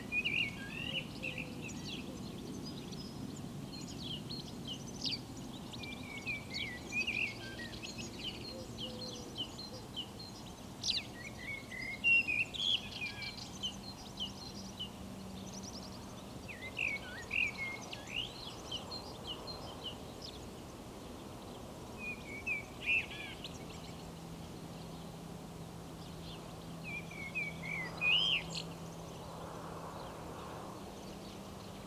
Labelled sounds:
Tawny Pipit (Anthus campestris)
- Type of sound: flight call
- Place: Leucate, Aude, Languedoc-Roussillon, France
- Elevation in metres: 40
- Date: 2018-02-18 08:00